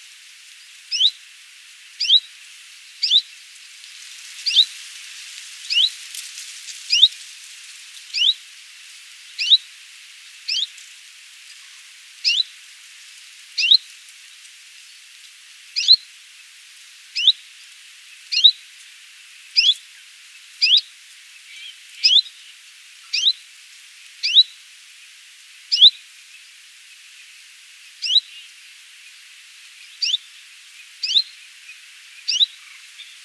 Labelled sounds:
Common Chiffchaff (Phylloscopus collybita)
- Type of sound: call